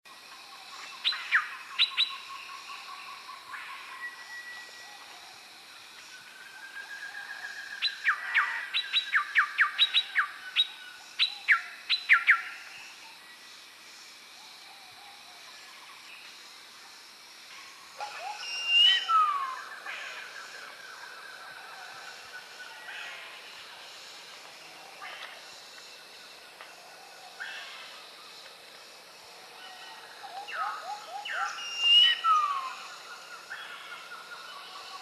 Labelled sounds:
Selva Cacique (Cacicus koepckeae)
- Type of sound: call, duet, song
- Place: Parque Estadual Chandless, Santa Rosa do Purus, Acre, Brazil
- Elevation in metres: 220
- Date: 2008-08-06 09:10
- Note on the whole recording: DCB 627-17, note Cacicus solitarius in the background